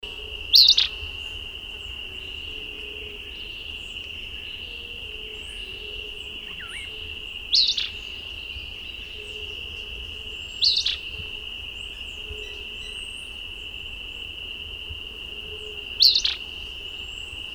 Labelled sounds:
Mountain Elaenia (Elaenia frantzii)
- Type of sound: dawn song
- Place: El Dorado lodge, Cumbre trail, Santa Marta, Magdalena, Colombia
- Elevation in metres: 2150
- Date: 2019-06-02 07:15
- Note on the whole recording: No longer quite dawn though